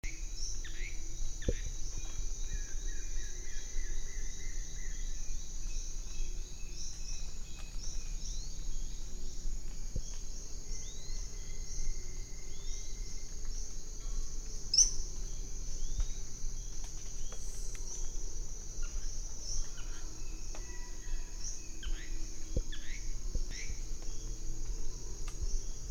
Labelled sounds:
Snow-capped Manakin (Lepidothrix nattereri)
- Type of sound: call, song
- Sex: male
- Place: Porto Velho, Rondônia, Brazil
- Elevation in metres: 110
- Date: 2011-02-16 09:00